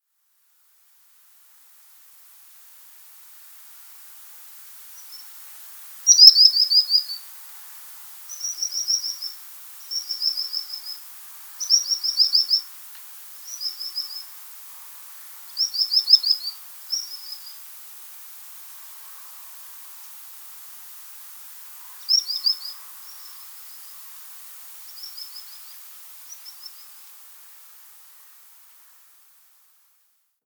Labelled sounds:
Common Sandpiper (Actitis hypoleucos)
- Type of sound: nocturnal flight call
- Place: Ida Gerhard, Netherlands
- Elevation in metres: 10
- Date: 2020-07-24 03:37